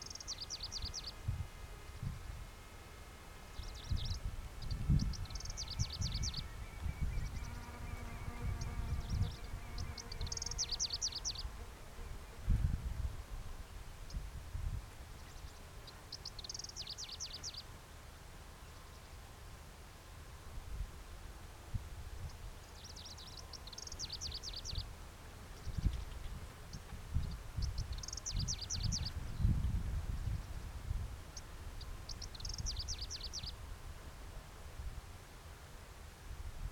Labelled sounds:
Middendorff's Grasshopper Warbler (Helopsaltes ochotensis)